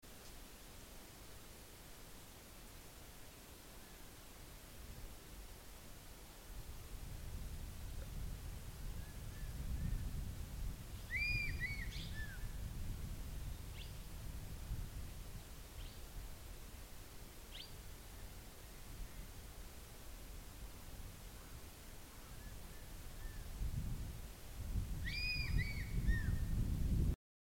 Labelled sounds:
Crested Serpent Eagle (Spilornis cheela)
- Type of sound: call
- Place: Haridwar, Uttarakhand, India
- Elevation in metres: 440
- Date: 2013-02-14 15:00